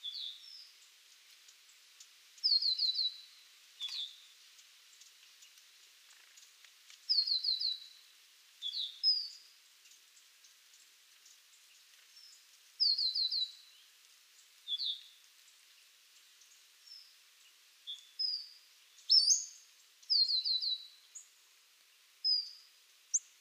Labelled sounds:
West Mexican Euphonia (Euphonia godmani)
- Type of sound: call